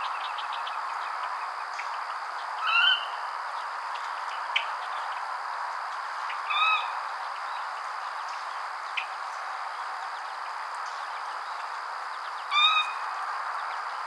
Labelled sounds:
Sora (Porzana carolina)
- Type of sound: call